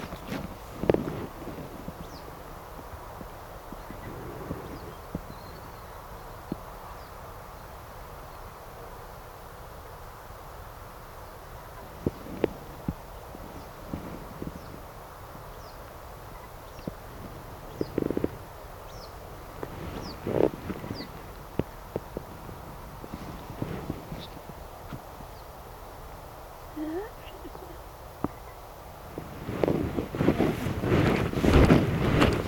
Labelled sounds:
Western Yellow Wagtail (Motacilla flava)
- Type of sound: flight call
- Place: Great Britain (near Titchfield), Hampshire, England, United Kingdom
- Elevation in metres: 0
- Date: 2020-09-11 09:00